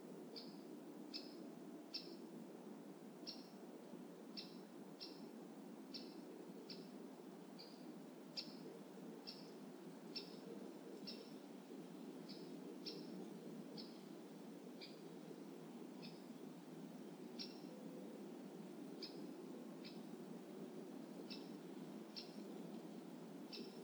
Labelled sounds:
Great Spotted Woodpecker (Dendrocopos major)
- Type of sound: alarm call